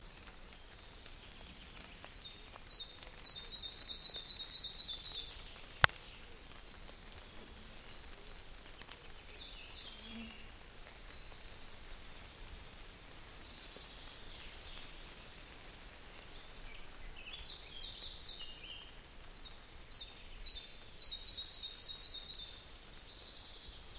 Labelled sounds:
Red-breasted Flycatcher (Ficedula parva)
- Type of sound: song
- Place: Insel Vilm (near Putbus), Mecklenburg-Vorpommern, Germany
- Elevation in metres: 20
- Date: 2013-05-29 08:00